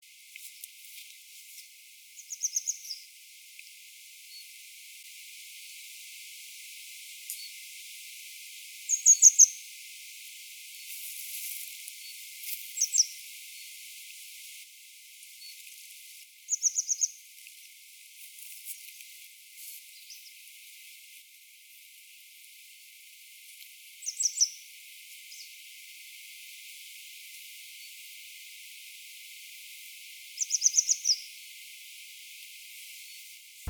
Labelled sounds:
Grey Wagtail (Motacilla cinerea)
- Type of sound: call, song
- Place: Zhabagly, Tulkibas, South Kazakhstan, Kazakhstan
- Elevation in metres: 1900
- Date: 2014-05-14 12:00